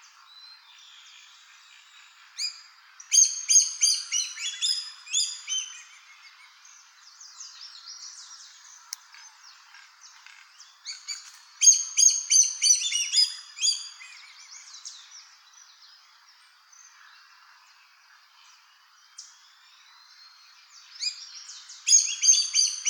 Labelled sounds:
Common Black Hawk (Buteogallus anthracinus)
- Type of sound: song